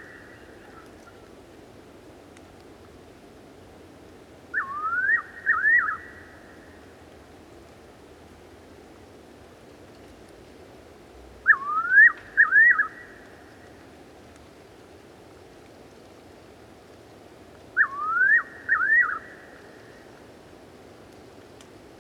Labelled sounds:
Fiery-necked Nightjar (Caprimulgus pectoralis)
- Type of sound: song